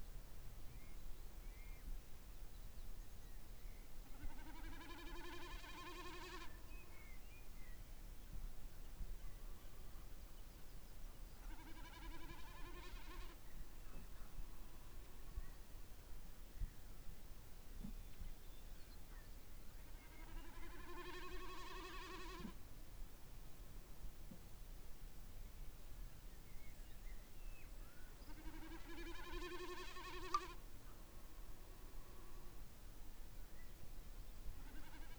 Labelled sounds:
Common Snipe (Gallinago gallinago)